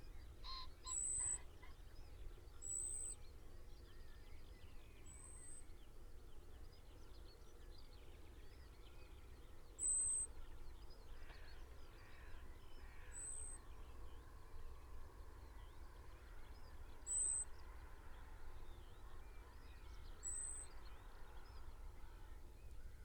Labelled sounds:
Goldcrest (Regulus regulus)